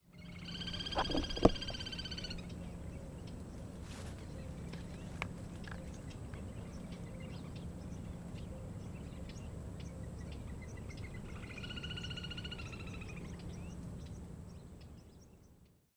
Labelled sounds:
Little Grebe (Tachybaptus ruficollis)
- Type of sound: call
- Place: Lulu Island, Abu Dhabi, United Arab Emirates
- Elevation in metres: 0
- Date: 2020-10-31 08:00
- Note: Typical trilling calls from two birds on a reed-fringed lake